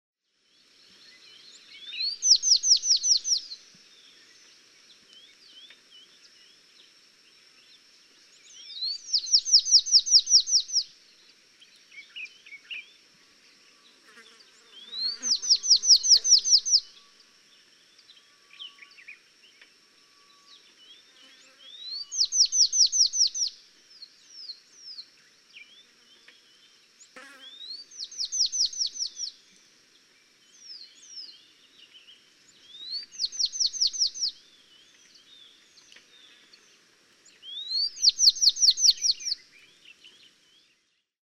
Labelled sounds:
Cabanis's Bunting (Emberiza cabanisi)
- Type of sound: song
- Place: Kawambwa area, Luapula province, Zambia
- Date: 2016-09-17 07:30